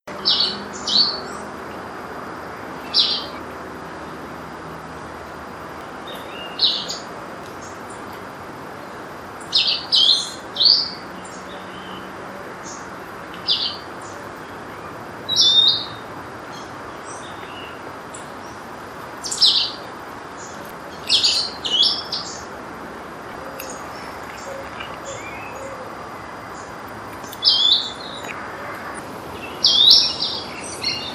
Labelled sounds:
Forest Elaenia (Myiopagis gaimardii)
- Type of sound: call, song
- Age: adult
- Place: Setor Samambaia, mata seca, perto da UFG-Agronomia, Goiânia-Goiás, Brazil
- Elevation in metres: 750
- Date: 2020-06-03 7:14